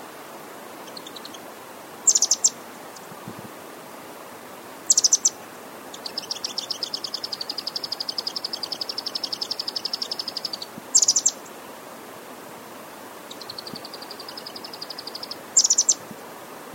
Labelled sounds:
White-bellied Tyrannulet (Serpophaga munda)
- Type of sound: call